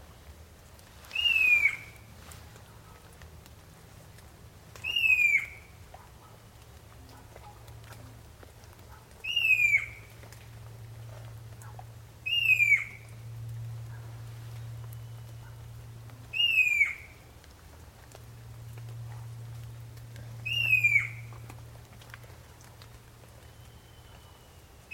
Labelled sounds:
Ocellated Tapaculo (Acropternis orthonyx)
- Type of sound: song